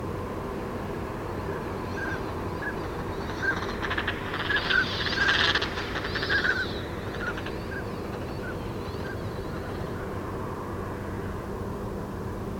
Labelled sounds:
Northern Pintail (Anas acuta)
- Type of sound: flight call, nocturnal flight call
- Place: Arrondissement de Caen (near Feuguerolles-Bully), Calvados, Normandie, France
- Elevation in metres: 60
- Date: 2022-03-14 04:36